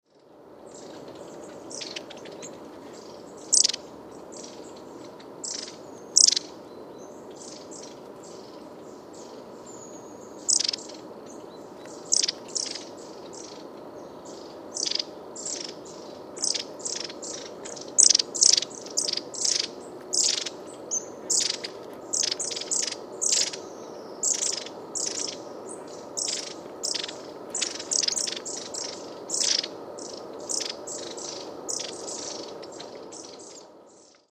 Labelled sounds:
Long-tailed Tit (Aegithalos caudatus)
- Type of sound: call
- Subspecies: europaeus
- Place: Viernheimer Heide, Germany
- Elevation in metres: 98
- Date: 2010-08-13 15:00
- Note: calls of a foraging flock of about 12 birds